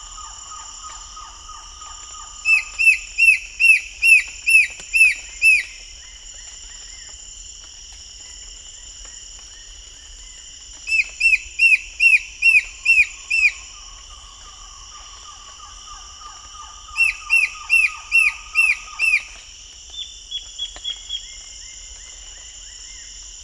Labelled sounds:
Black-headed Antbird (Percnostola rufifrons)
- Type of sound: song